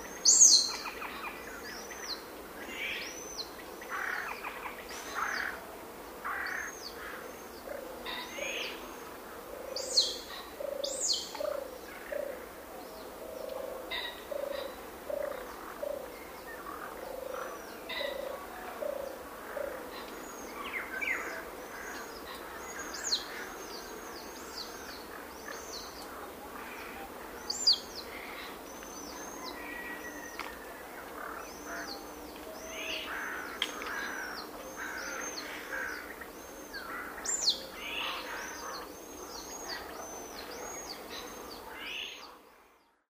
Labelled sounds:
Western Marsh Harrier (Circus aeruginosus)